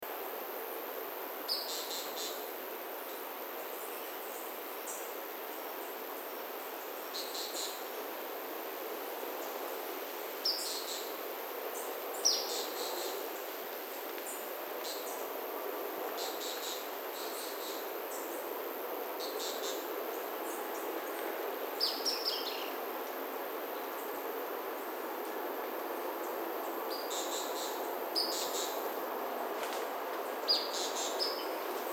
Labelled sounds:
Round-tailed Manakin (Ceratopipra chloromeros)
- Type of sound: song
- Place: Along road Puerto Ocopa to Atalaya, Peru
- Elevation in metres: 1000
- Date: 2013-09-25 13:48